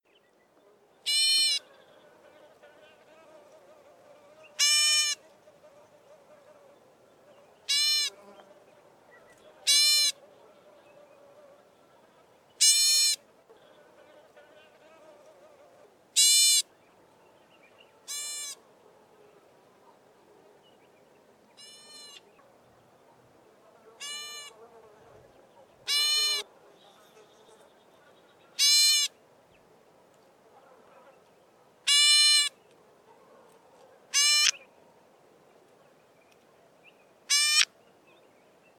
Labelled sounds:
Green-backed Camaroptera (Camaroptera brachyura)
- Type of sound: alarm call
- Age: adult
- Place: Makana Local Municipality (near KwaNdwanyana), Western District, Eastern Cape, South Africa
- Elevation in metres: 80
- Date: 2021-07-18 10:00
- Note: Bird heard calling the alarm call that sounds like a bleating lamb from this bushes on the roadside on a calm, warm winter's morning. In the middle of this clip, another one answers from a distance away